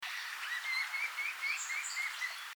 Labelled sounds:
Helmet Vanga (Euryceros prevostii)
- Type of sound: call
- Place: Iaroka Forest, Moramanga District, Toamasina Province, Madagascar
- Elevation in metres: 1100
- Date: 2019-08-26
- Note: bird in mixed species flock; call whilst foraging; territorial call sensu HBW?